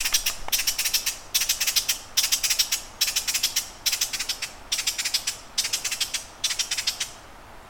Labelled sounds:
Grey-barred Wren (Campylorhynchus megalopterus)
- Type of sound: call
- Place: Senguio, Michoacán, Mexico
- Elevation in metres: 2500
- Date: 2019-03-08 09:30